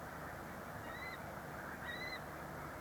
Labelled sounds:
Little Grebe (Tachybaptus ruficollis)
- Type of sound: nocturnal flight call
- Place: Arrondissement de Lisieux (near Petiville), Calvados, Normandie, France
- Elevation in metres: 20
- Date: 2023-05-03 00:30
- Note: 1s 2s